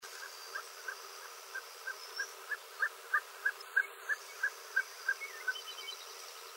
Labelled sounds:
White-collared Kite (Leptodon forbesi)
- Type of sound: song
- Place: Passo de Camaragibe, Alagoas, Brazil
- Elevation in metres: 80
- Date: 2015-11-25 06:00